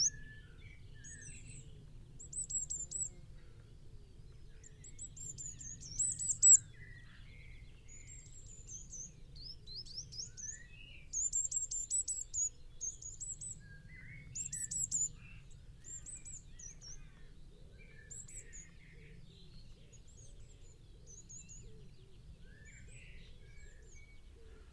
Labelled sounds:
Coal Tit (Periparus ater)
- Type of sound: call
- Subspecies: britannicus
- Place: Ryedale District (near West Lutton), North Yorkshire, England, United Kingdom
- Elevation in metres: 100
- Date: 2018-07-06 06:42